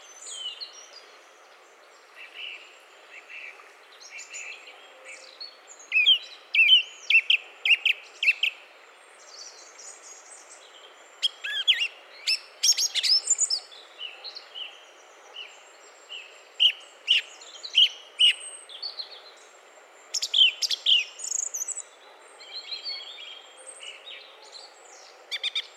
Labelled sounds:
Song Thrush (Turdus philomelos)
- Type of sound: song